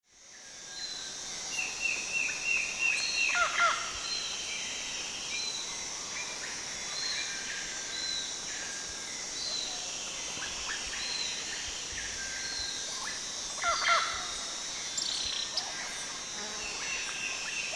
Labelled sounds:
Blue-cheeked Amazon (Amazona dufresniana)
- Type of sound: call
- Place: Mana, piste ONF Dégrad Florian, French Guiana
- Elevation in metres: 20
- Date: 2010-09-02